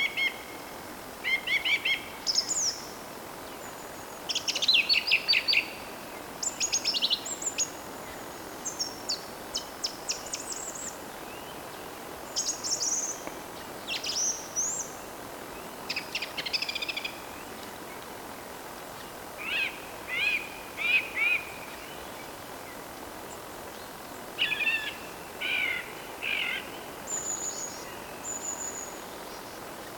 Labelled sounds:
Song Thrush (Turdus philomelos)
- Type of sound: song